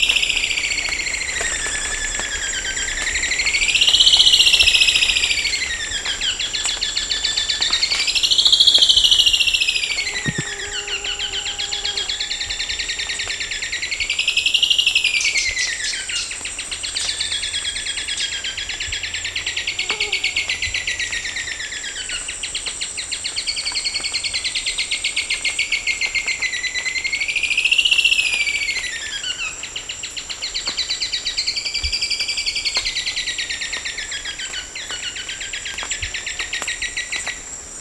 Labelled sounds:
Elegant Woodcreeper (Xiphorhynchus elegans)
- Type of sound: song
- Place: Noel Kempff Mercado National Park, Lago Caiman, Bolivia
- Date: 2002-12-12 06:48
- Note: Perch height 15 m. Distance to mike: 20 m. long rising and falling vocalisation uttered by a single adult. Habitat: Evergreen lowland forest, Seasonally flooded forest. Ref: NKM15B229